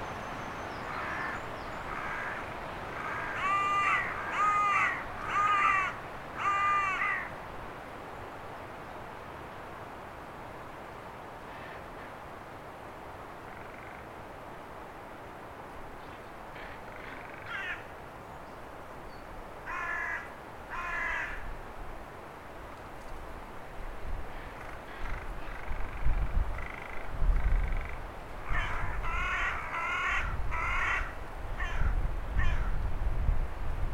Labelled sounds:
Hooded Crow (Corvus cornix)